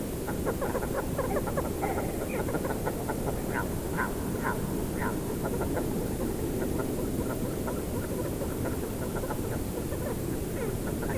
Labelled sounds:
Willow Ptarmigan (Lagopus lagopus)